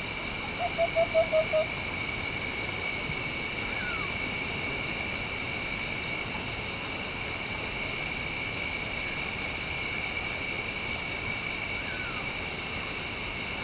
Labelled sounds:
Whiskered Screech Owl (Megascops trichopsis)